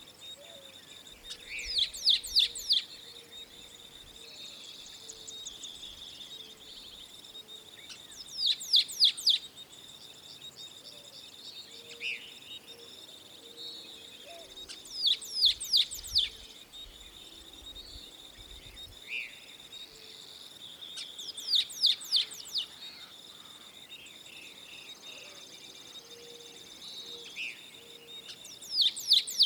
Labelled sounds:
Canyon Towhee (Melozone fusca)